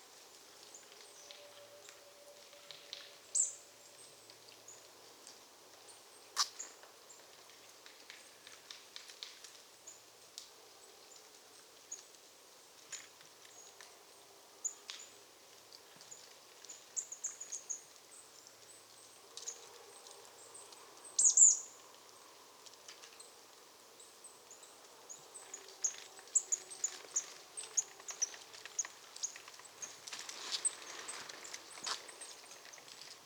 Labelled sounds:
Marsh Tit (Poecile palustris)